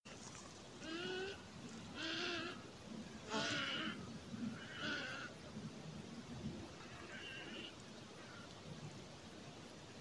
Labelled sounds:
Little Egret (Egretta garzetta)
- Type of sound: call
- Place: Sikirevci, Općina Sikirevci, Brodsko-posavska županija, Croatia
- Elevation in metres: 80
- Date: 2021-08-18 17:00